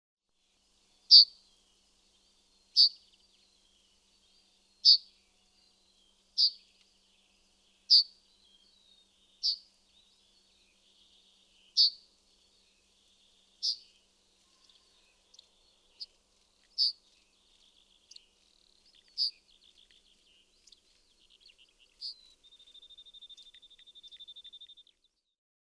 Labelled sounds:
Yellowhammer (Emberiza citrinella)
- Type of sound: call
- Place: Outgaarden, Vlaams-Brabant, Vlaanderen, Belgium
- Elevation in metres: 60
- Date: 2021-04-09 08:00